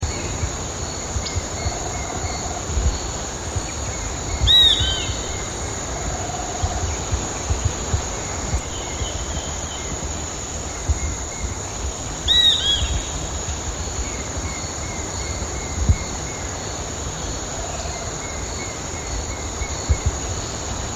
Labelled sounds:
Crimson-winged Woodpecker (Picus puniceus)
- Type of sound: call, song
- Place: Borneo Rainforest Lodge, Danum Valley, Sabah, Borneo, Malaysia
- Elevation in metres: 150
- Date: 1996-12-24 09:30